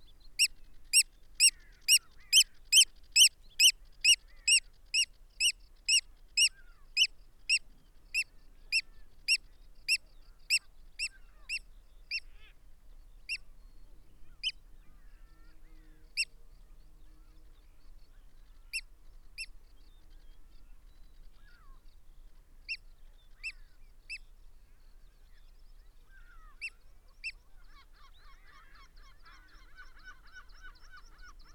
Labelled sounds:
Eurasian Oystercatcher (Haematopus ostralegus)
- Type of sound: call